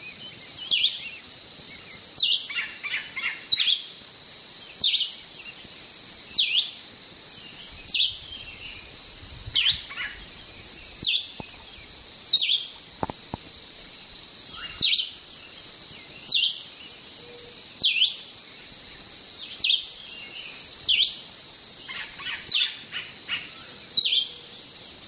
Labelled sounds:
Chivi Vireo (Vireo chivi)
- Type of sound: song